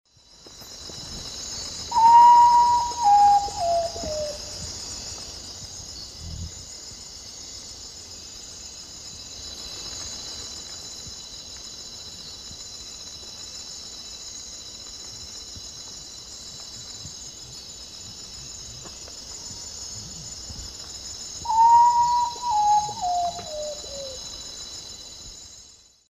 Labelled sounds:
Common Potoo (Nyctibius griseus)
- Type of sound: song
- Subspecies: griseus
- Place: Orellana: 'Tiputini Biodiversity Station', Ecuador
- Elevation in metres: 235
- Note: Moore et al. 2013: Bird Sounds of Ecuador DVD After whistled imitation